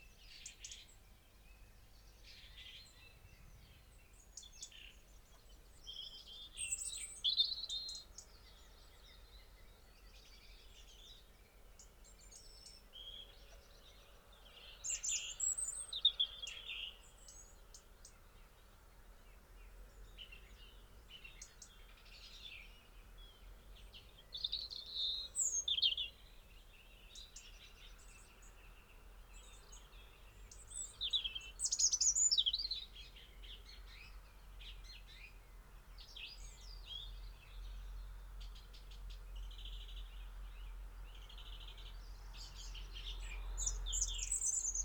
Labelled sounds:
European Robin (Erithacus rubecula)
- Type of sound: song